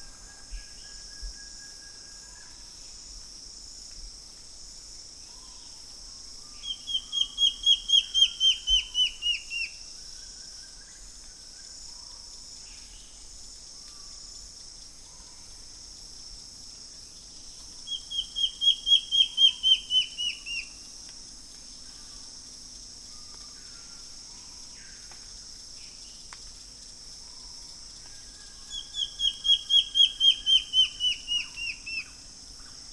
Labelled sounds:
Black-faced Antbird (Myrmoborus myotherinus)
- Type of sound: song